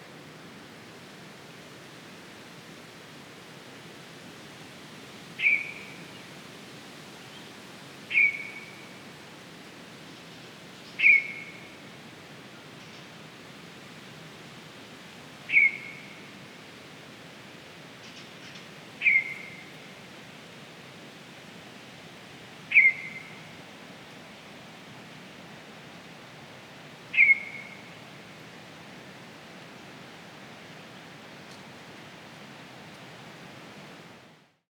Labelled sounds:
Grey Shrikethrush (Colluricincla harmonica)